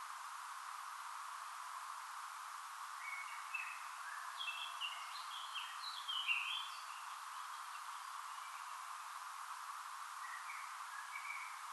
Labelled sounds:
Eurasian Blackcap (Sylvia atricapilla)
- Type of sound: song